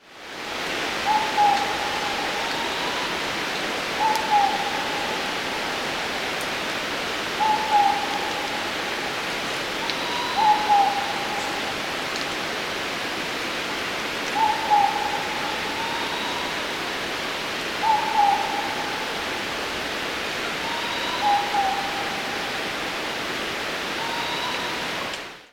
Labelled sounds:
Morepork (Ninox novaeseelandiae)
- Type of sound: call
- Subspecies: leucopsis
- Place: Mount Field National Park (near Mount Field), Tasmania, Australia
- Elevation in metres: 460
- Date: 2014-11-21 04:30